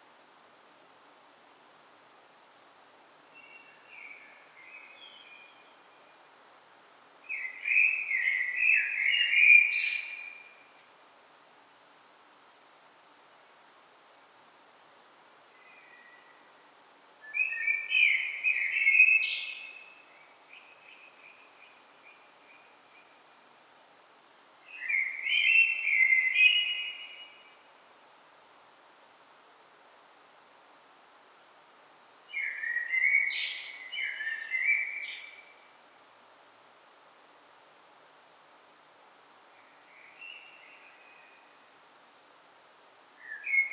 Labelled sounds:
Common Blackbird (Turdus merula)
- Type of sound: song